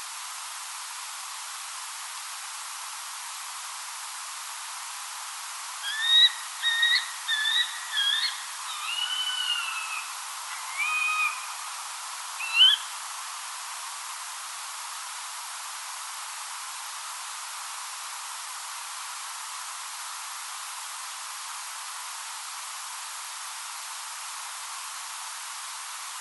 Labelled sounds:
Tawny Owl (Strix aluco)
- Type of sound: call